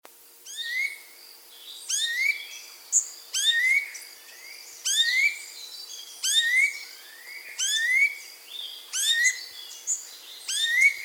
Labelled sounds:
White-throated Thrush (Turdus assimilis)
- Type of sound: call
- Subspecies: cnephosus
- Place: Wilson Garden Research Station, Puntarenas Prov., Costa Rica
- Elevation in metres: 1150
- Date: 2001-03-25 11:15
- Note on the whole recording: Natural calls from a bird about 3m up. Similar to call of T. grayi, but visually confirmed